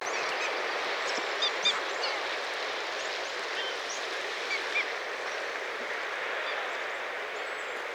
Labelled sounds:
Bar-tailed Godwit (Limosa lapponica)
- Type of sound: flight call
- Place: Île-de-Sein, Finistère, Bretagne, France
- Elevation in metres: 0
- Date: 2020-09-08 08:00